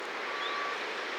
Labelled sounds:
Common Rosefinch (Carpodacus erythrinus)
- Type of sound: call
- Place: Île-de-Sein, Finistère, Bretagne, France
- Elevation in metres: 0
- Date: 2021-10-01 09:00